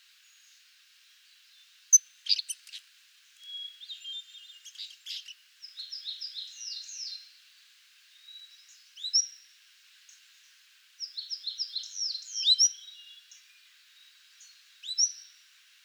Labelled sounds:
Cordilleran Flycatcher (Empidonax occidentalis)